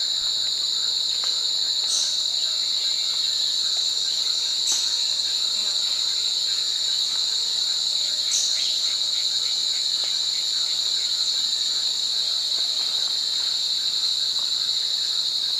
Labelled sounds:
Yellow-green Grosbeak (Caryothraustes canadensis)
- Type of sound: call